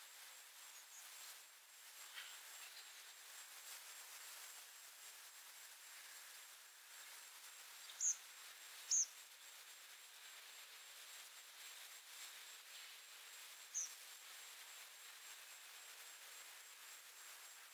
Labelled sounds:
Tree Pipit (Anthus trivialis)
- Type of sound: nocturnal flight call
- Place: Plaça Vila VNG - Catalunya, Spain
- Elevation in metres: 20
- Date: 2022-09-26 06:25